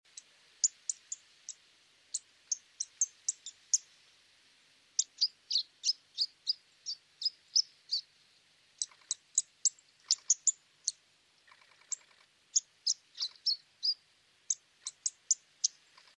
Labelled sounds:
Zitting Cisticola (Cisticola juncidis)
- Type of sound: begging call, call
- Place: Hengsha Island, Shanghai, Chongming, China
- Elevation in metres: 0
- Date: 2018-07-17 09:00